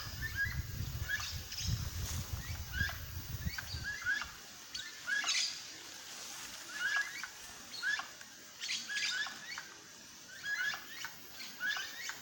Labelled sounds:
Grey-headed Chachalaca (Ortalis cinereiceps)
- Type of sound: alarm call